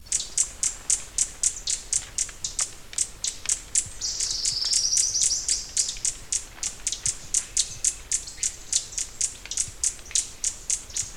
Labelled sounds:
Speckled Hummingbird (Adelomyia melanogenys)
- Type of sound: call
- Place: San Isidro lodge, Napo, Ecuador
- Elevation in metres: 1800
- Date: 2006-02-21 09:30
- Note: ID certainty 100%. (Archiv. tape 194 side A track 31 seq. A)